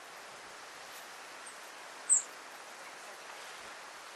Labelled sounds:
Olive-backed Pipit (Anthus hodgsoni)
- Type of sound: flight call
- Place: Arrondissement de Lorient (near Hoëdic), Morbihan, Brittany, France
- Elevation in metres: 10
- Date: 2021-10-21 09:00